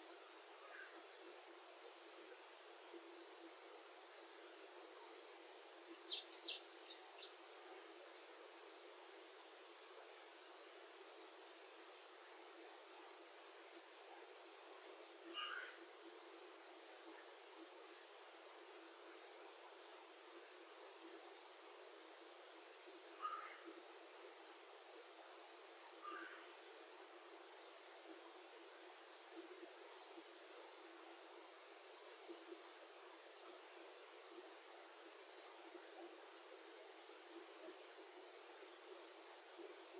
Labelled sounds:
Long-tailed Tit (Aegithalos caudatus)
- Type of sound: call